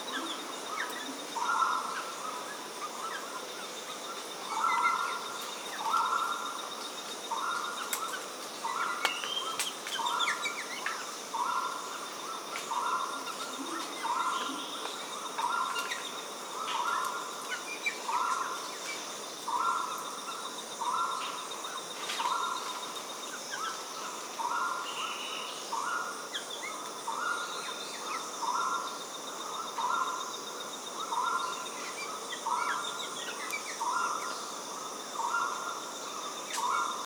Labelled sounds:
White-cheeked Laughingthrush (Pterorhinus vassali)
- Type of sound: call